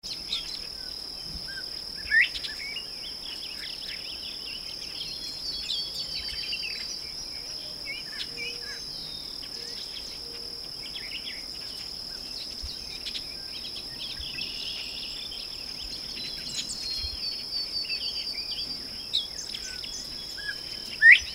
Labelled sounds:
Northern Bobwhite (Colinus virginianus)
- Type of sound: song
- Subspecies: virginianus
- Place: Ninemile Cross Rd, Roane co, Tennessee, United States
- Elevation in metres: 200
- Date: 2011-06-18
- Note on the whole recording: Was singing from halfway up dead tree but dropped into tall grass before I started recording